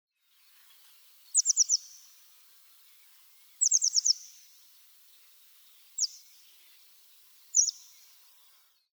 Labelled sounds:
Buff-bellied Pipit (Anthus rubescens)
- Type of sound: flight call
- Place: River Lakes Conservation Area near Viera, Brevard Co, Florida, United States
- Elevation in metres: 0
- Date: 2011-11-30 07:32